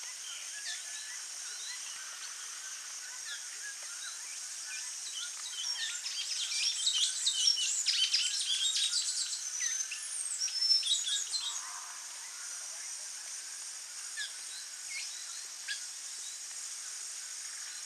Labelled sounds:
Blue-grey Tanager (Thraupis episcopus)